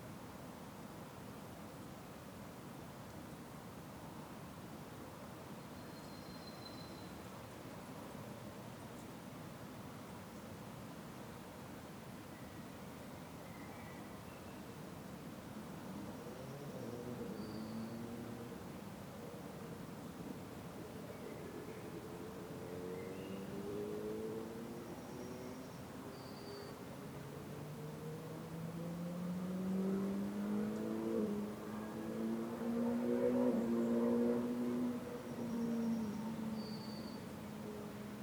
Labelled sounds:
Yellowhammer (Emberiza citrinella)